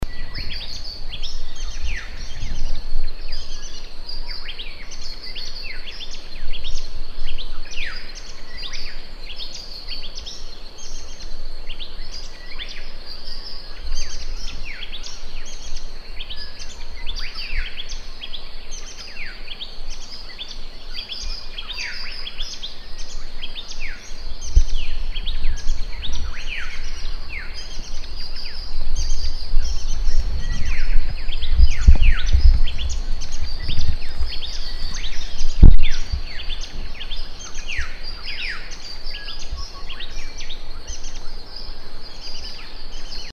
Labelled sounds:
Dusky Myzomela (Myzomela obscura)
- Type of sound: call
- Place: Wooroonooran, Cairns Regional, Queensland, Australia
- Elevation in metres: 360
- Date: 2010-10-12 06:30
- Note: A a higher pitched continuous call with no pattern. In the forested location. ID resolved by Marc Anderson see discussion